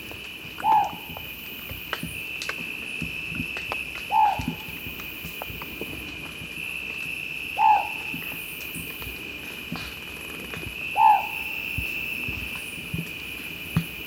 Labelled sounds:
Long-whiskered Owlet (Xenoglaux loweryi)
- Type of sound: call
- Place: ECOAN Lodge, Abra Patricia, Peru
- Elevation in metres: 2300
- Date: 2022-11-14 19:00